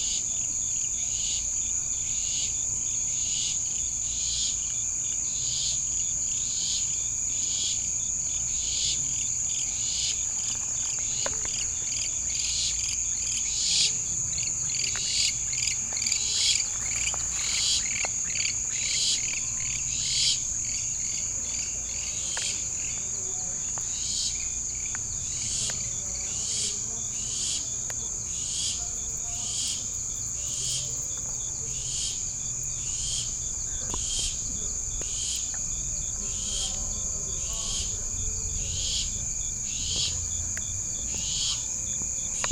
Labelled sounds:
American Barn Owl (Tyto furcata)
- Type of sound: begging call, call, flight call
- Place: Rancho La Belén, Najasa, Camagüey, Cuba
- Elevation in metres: 130
- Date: 2018-03-01 18:50